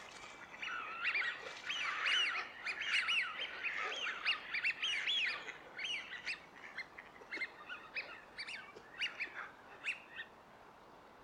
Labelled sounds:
Eurasian Wigeon (Mareca penelope)
- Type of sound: call